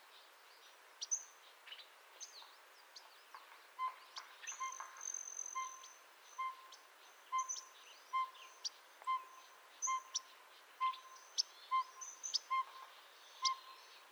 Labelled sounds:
Northern Pygmy Owl (Glaucidium californicum)
- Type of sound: song